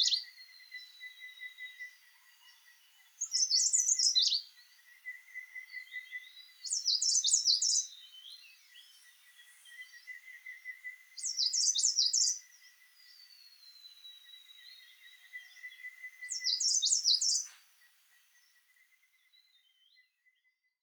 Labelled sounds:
Kloss's Leaf Warbler (Phylloscopus ogilviegranti)
- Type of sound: song